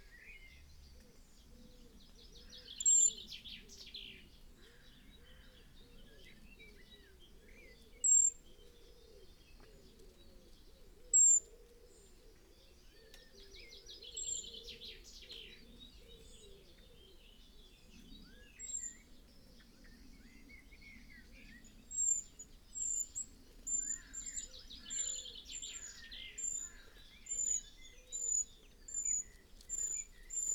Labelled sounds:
Eurasian Treecreeper (Certhia familiaris)
- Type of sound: call